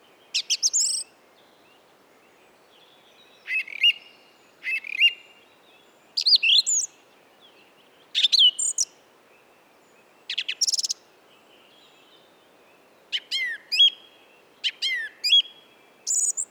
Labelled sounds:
Song Thrush (Turdus philomelos)
- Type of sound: song